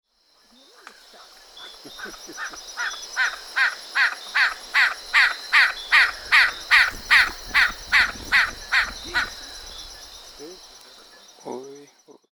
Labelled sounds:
Giant Snipe (Gallinago undulata)
- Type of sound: canto
- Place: Mata do Charme, Brazil
- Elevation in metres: 780
- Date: 2019-10-12 18:00